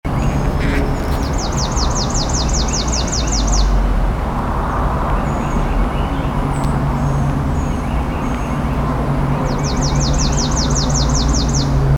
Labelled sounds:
Chipping Sparrow (Spizella passerina)
- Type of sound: song
- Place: Appalachian Cove, Travelers Rest, Greenville County, South Carolina, United States
- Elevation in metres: 550
- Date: 2018-04-18 11:30
- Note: Sorry, this is the file I meant to upload. Open parkland with bordering mature hardwoods and stream. I've looked extensively at Warblers and can find this bird. Very simple song at constant pitch, volume, cadence. 12 elements